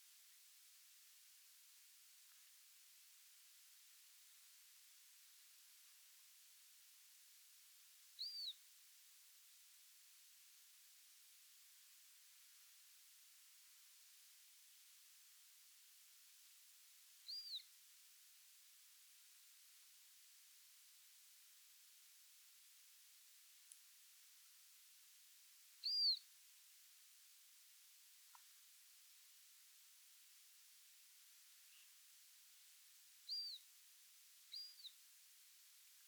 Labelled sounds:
Montagu's Harrier (Circus pygargus)